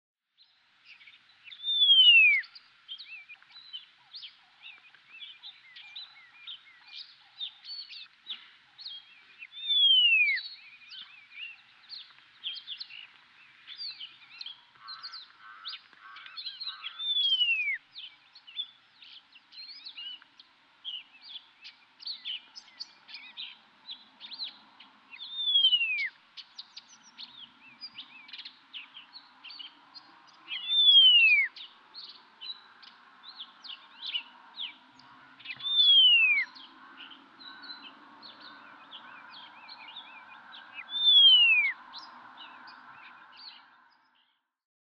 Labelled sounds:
Karoo Long-billed Lark (Certhilauda subcoronata)
- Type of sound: song
- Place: NE of Calvinia, Northern Cape, South Africa
- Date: 2017-09-20 07:00